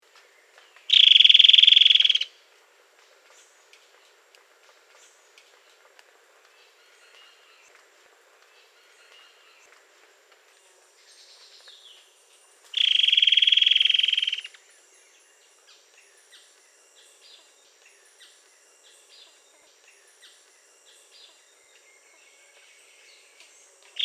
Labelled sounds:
Spot-throated Woodcreeper (Certhiasomus stictolaemus)
- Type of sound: song
- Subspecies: stictolaemus
- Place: Cristalino Jungle Lodge, MT, Brazil
- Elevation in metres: 250
- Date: 2009-10-15 09:00